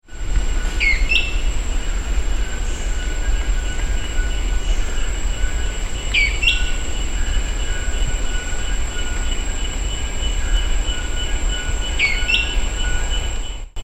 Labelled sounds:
Dwarf Tyrant-Manakin (Tyranneutes stolzmanni)
- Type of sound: call
- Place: Gnuma Reserve, Santa Bárbara do Pará, Para State, Brazil
- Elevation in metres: 30
- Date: 2005-11-12 09:00
- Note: We were with our friend the famous biol. Jacques Vielliard, that identified the species in the moment of recorded